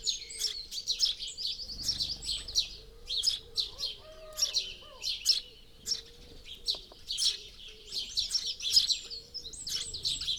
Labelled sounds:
Eurasian Tree Sparrow (Passer montanus)
- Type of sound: call